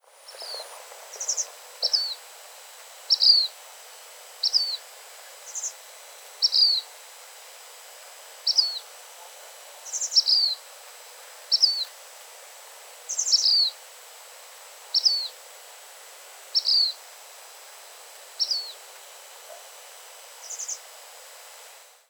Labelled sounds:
Black Phoebe (Sayornis nigricans)
- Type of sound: song
- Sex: male
- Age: adult
- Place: Sonora, California, United States
- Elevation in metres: 650
- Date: 2011-04-15 09:30